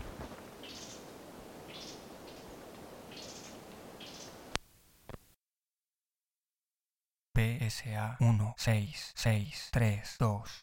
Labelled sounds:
Grey-breasted Wood Wren (Henicorhina leucophrys)
- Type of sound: call